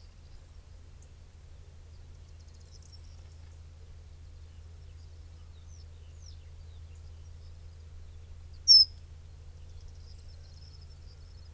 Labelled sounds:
Dunnock (Prunella modularis)
- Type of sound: call